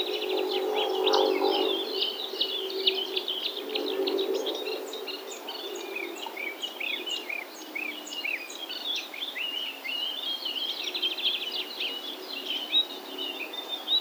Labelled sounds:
Marsh Warbler (Acrocephalus palustris)